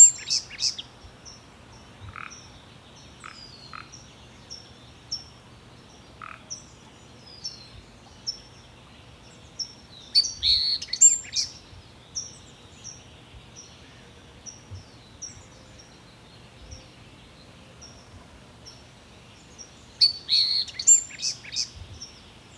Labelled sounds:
Song Sparrow (Melospiza melodia)
- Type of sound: song